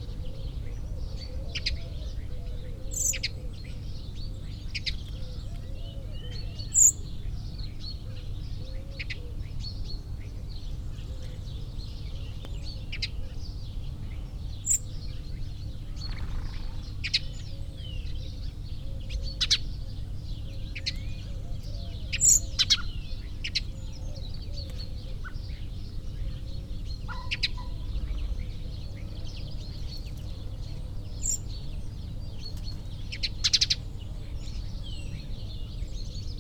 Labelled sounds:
Eurasian Tree Sparrow (Passer montanus)
- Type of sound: call